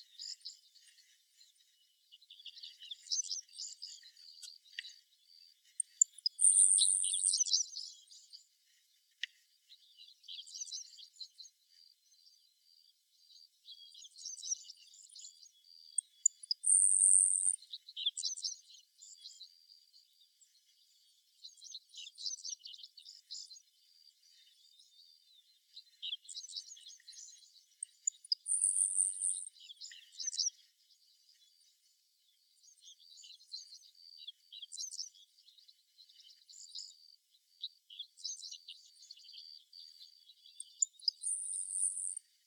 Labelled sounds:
Grasshopper Sparrow (Ammodramus savannarum)
- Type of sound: song